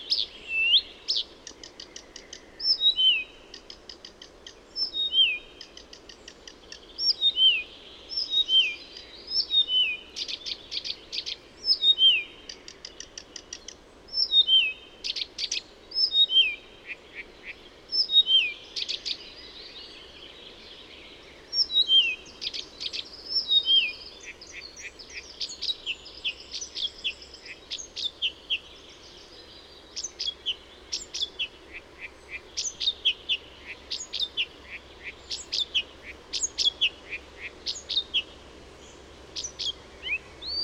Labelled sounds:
Blyth's Reed Warbler (Acrocephalus dumetorum)
- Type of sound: song